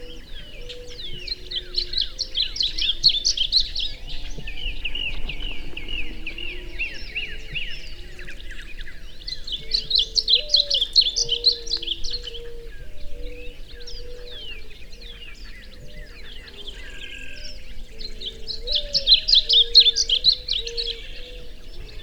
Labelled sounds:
Varied Bunting (Passerina versicolor)
- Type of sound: song
- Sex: male
- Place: General Bravo, Nuevo León, Mexico
- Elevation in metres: 260
- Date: 2017-07-21 07:30